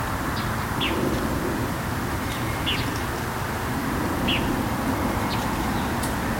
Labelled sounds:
Northern Mockingbird (Mimus polyglottos)
- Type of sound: Chewt, alarm call
- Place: Sandy Hook, Monmouth Co., NJ, United States
- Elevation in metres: 0
- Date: 2019-11-15 08:00